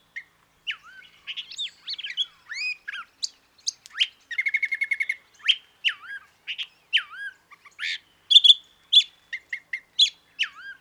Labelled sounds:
Ocellated Thrasher (Toxostoma ocellatum)
- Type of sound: song